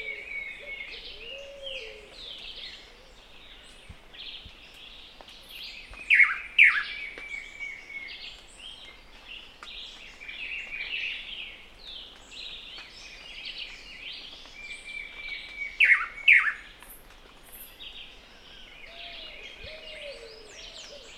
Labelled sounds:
Blue Manakin (Chiroxiphia caudata)